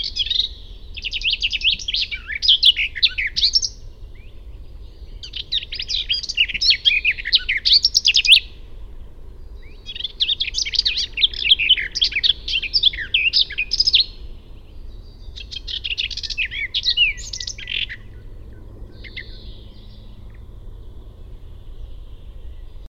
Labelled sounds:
Garden Warbler (Sylvia borin)
- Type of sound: song